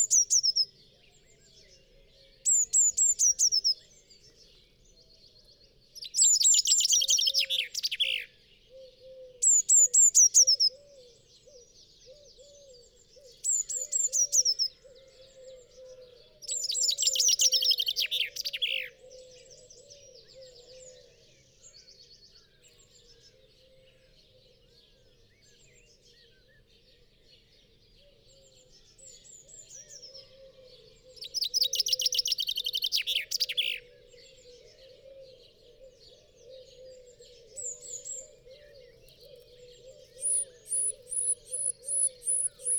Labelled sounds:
Eurasian Blue Tit (Cyanistes caeruleus)
- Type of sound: song